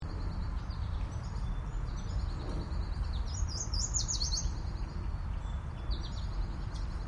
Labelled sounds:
American Yellow Warbler (Setophaga aestiva)
- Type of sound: song
- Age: adult
- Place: Cambridge, Middlesex County, Massachusetts, United States
- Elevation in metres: 0
- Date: 2019-07-04 14:30